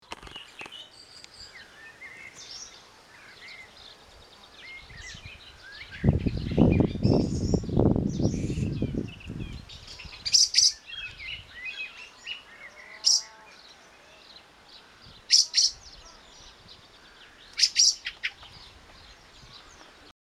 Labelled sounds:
Fieldfare (Turdus pilaris)
- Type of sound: call
- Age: juvenile
- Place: Toky, Pidvolochys'kyi district, Ternopil's'ka oblast, Ukraine
- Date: 2016-05-29 12:31